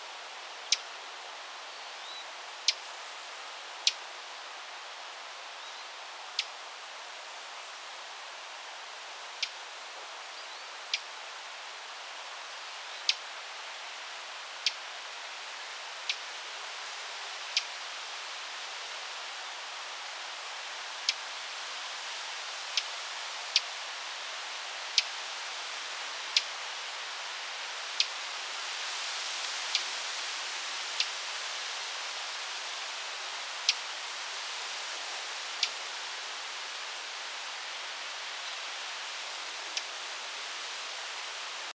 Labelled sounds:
Red Fox Sparrow (Passerella iliaca)
- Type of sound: call